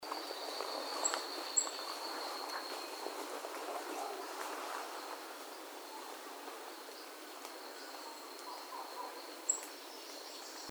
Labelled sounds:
Yellow-bellied Sunbird-Asity (Neodrepanis hypoxantha)
- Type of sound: call
- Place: Vohiparara trail, Ranomafana NP, Fianarantsoa Prov., Madagascar
- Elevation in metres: 1200
- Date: 2008-11-20 08:20
- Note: vocalizations of a pair visiting mistletoe flowers